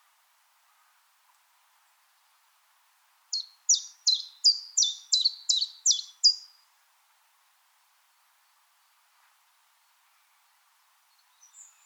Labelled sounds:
Common Chiffchaff (Phylloscopus collybita)
- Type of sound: song